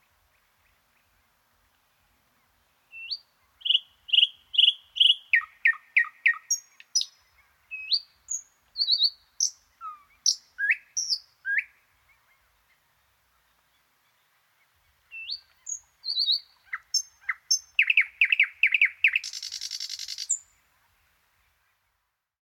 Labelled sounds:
Thrush Nightingale (Luscinia luscinia)
- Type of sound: song